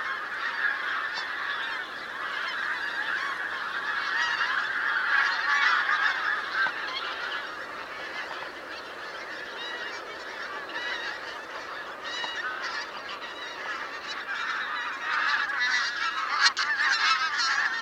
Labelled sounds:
Pink-footed Goose (Anser brachyrhynchus)
- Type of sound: flight call